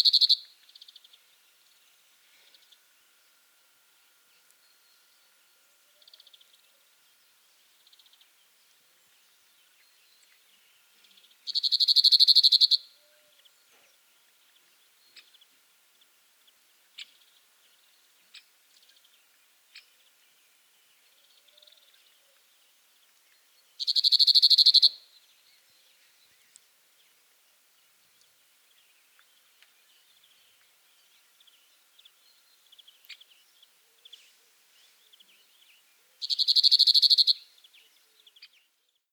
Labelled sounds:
Cirl Bunting (Emberiza cirlus)
- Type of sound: song